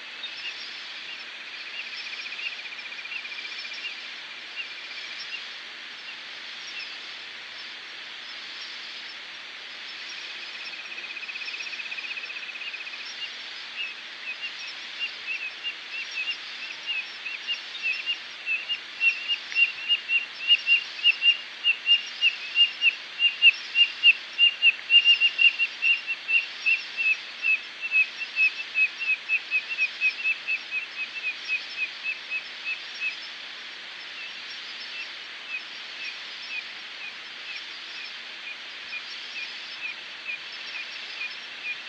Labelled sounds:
Spotted Nothura (Nothura maculosa)